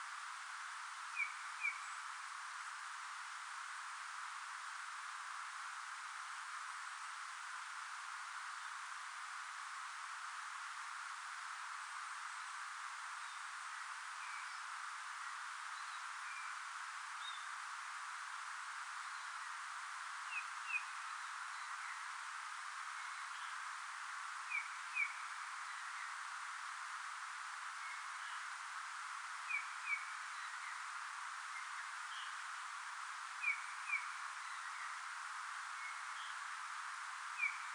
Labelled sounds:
Eurasian Bullfinch (Pyrrhula pyrrhula)